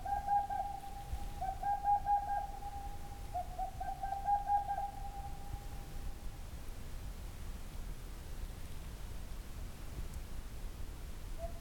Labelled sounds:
Boreal Owl (Aegolius funereus)
- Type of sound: song